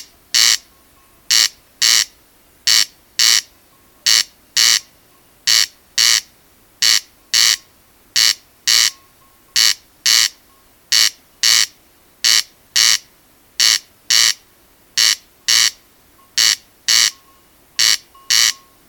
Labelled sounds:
Corn Crake (Crex crex)
- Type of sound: song